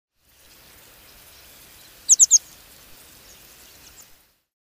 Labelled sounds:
Buff-bellied Pipit (Anthus rubescens)
- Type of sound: flight call
- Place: Crown Point, Mission Bay, San Diego, California, United States
- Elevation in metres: 0
- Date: 2017-02-09 07:43